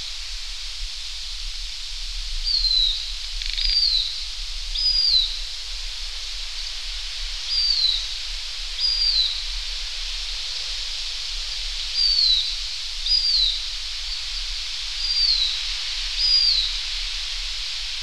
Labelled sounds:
Chilean Hawk (Accipiter chilensis)
- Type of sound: song